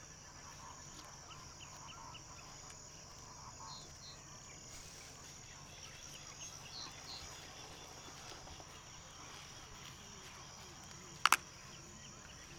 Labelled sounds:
Jabiru (Jabiru mycteria)
- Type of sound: bill snap